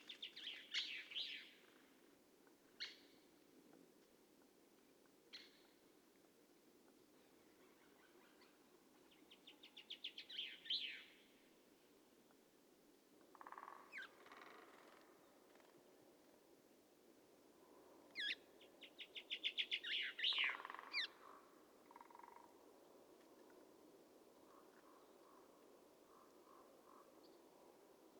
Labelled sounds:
Great Spotted Woodpecker (Dendrocopos major)